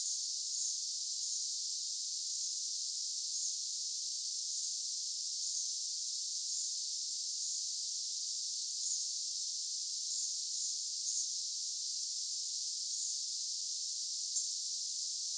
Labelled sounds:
Hawfinch (Coccothraustes coccothraustes)
- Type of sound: call